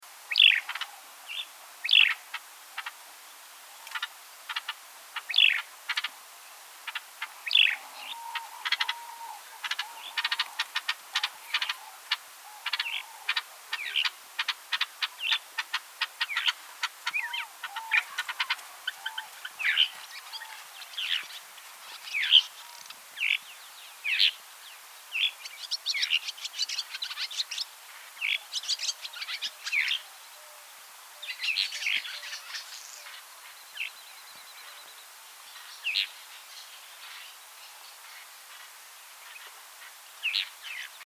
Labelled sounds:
Rufous-tailed Lark (Ammomanes phoenicura)
- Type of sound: call
- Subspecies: phoenicura
- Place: Bhuj, Kutch, Gujarat, India
- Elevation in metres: 110
- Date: 2016-01-25 09:14